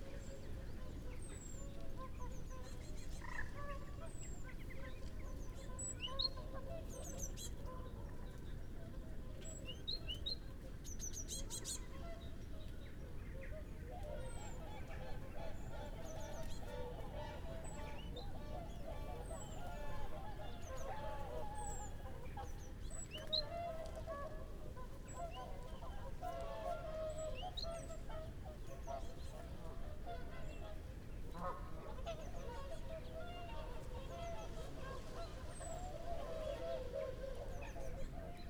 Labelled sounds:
Great Tit (Parus major)
- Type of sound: call